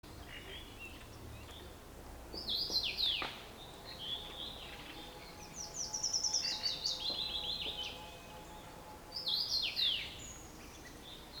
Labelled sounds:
Common Rosefinch (Carpodacus erythrinus)
- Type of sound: song
- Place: Viktoriya, gorod Cheboksary, Chuvashia, Russian Federation
- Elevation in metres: 120
- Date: 2020-06-07 10:00